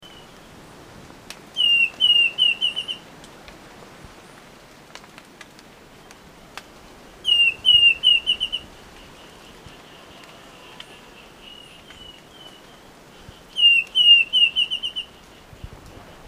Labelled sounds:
Recurve-billed Bushbird (Clytoctantes alixii)
- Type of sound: song
- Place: Hormiguero (Recurvebill Bushbird) ProAves reserve, Colombia
- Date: 2012-03-20